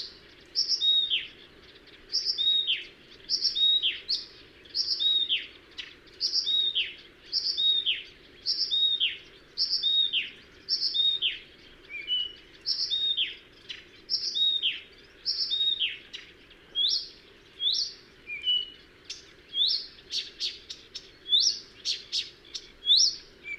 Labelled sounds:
Blyth's Reed Warbler (Acrocephalus dumetorum)
- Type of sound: song